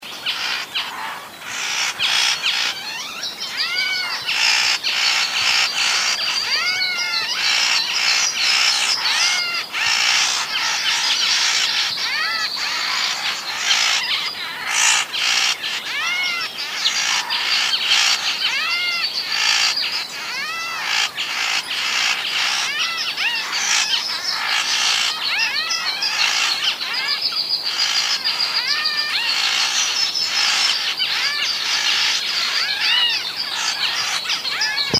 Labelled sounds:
Mountain Firetail (Oreostruthus fuliginosus)
- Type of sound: song?
- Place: Baliem Valley, Indonesia
- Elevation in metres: 3400
- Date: 2009-07-24